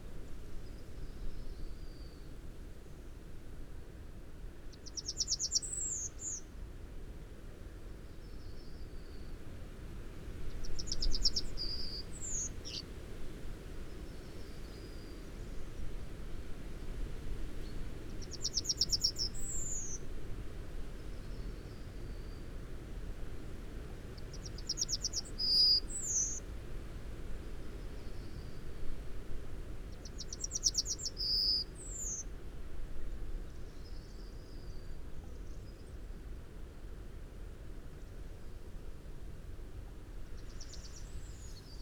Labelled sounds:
Yellowhammer (Emberiza citrinella)
- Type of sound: song